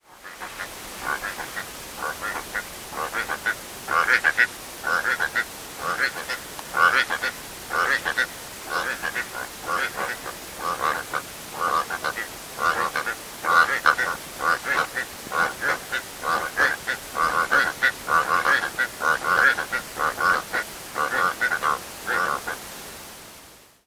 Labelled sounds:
Karoo Korhaan (Eupodotis vigorsii)
- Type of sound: duet
- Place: Willowmore, Western District, Eastern Cape, South Africa
- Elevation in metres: 1000
- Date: 2017-09-14 16:32
- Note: Two birds calling in Karoo veld in the late aternoon